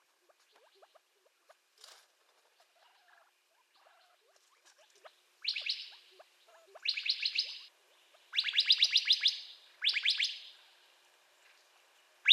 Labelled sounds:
Curve-billed Thrasher (Toxostoma curvirostre)
- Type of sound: dawn calling